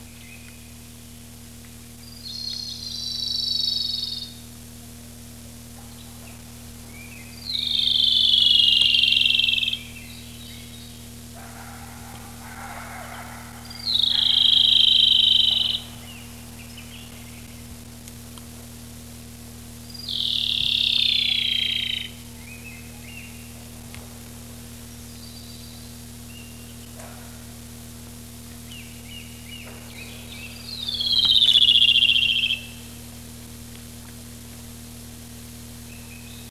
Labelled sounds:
Rufous-tailed Robin (Larvivora sibilans)
- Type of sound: song